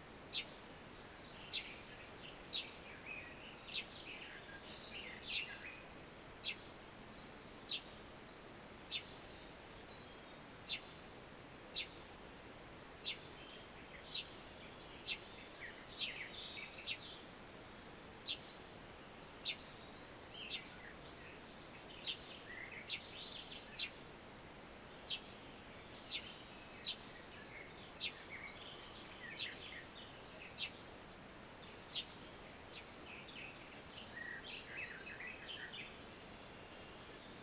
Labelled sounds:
Eurasian Tree Sparrow (Passer montanus)
- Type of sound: call